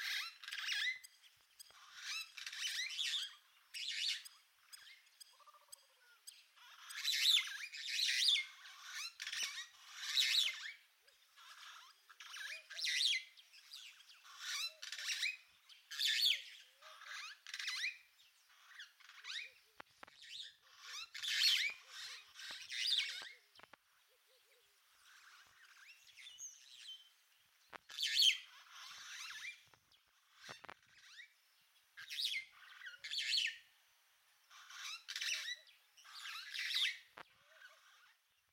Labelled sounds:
Long-tailed Glossy Starling (Lamprotornis caudatus)
- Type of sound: call